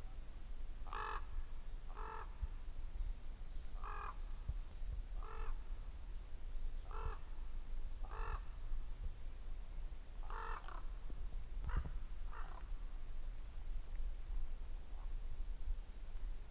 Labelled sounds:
Northern Raven (Corvus corax)
- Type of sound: call